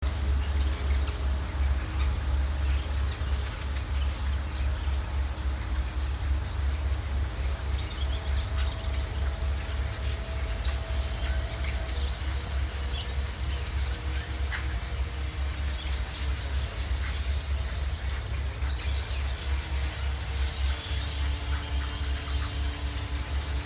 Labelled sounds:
Common Starling (Sturnus vulgaris)
- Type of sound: song, subsong
- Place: Laajakallio, Kirkkonummi, Uusimaa, Finland
- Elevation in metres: 30
- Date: 2015-10-07 15:05